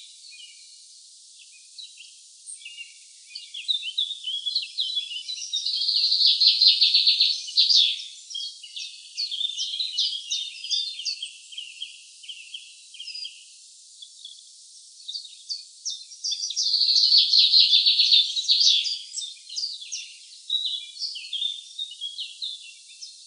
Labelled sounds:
Goldcrest (Regulus regulus)
- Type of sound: song